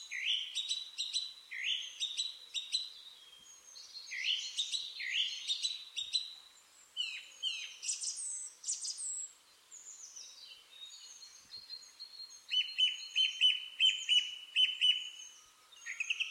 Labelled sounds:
Song Thrush (Turdus philomelos)
- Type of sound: song